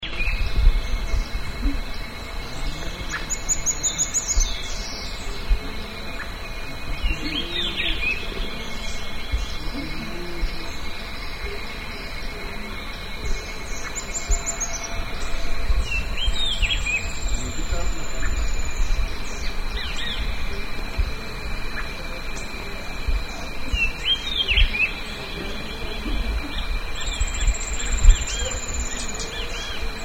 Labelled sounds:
Ash-browed Spinetail (Cranioleuca curtata)
- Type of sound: song
- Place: Vereda Cumaca, Municipio de Tibacuy, Cundinamarca, Colombia
- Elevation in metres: 1510
- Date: 2010-01-02 07:00